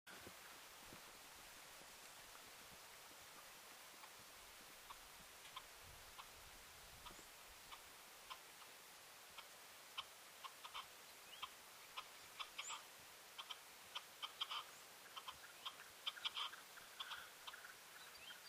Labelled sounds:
Red-legged Partridge (Alectoris rufa)
- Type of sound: song
- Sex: male
- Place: zufre, huelva, andalucía, Spain
- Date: 2016-01-17
- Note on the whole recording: Bosque mediterráneo en montañas con quercíneas y matorral sobre todo de jara